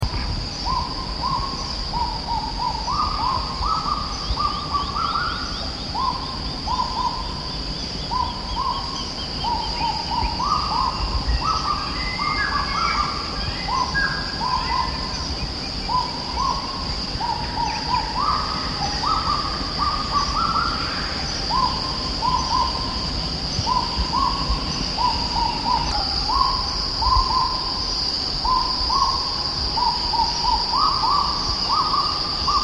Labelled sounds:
Kagu (Rhynochetos jubatus)
- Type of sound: call, song
- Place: Parc Provincial de La Riviere bleue, New Caledonia, France
- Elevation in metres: 550
- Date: 1999-12-12 09:00